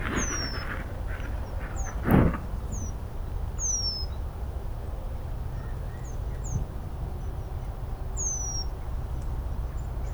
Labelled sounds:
Eurasian Penduline Tit (Remiz pendulinus)
- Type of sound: call
- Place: Calceranica al lago, Provincia di Trento, Trentino-Alto Adige, Italy
- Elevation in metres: 460
- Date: 2016-11-04 13:55